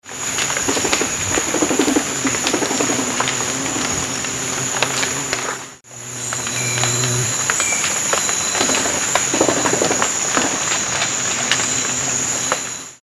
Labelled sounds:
Crimson-bellied Woodpecker (Campephilus haematogaster)
- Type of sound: wing flutter
- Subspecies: splendens
- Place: Esmeraldas: right bank Rio Santiago, above Estero Pote 7 km E Playa de Oro, Ecuador
- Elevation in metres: 330
- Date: 1999-10-21 8:30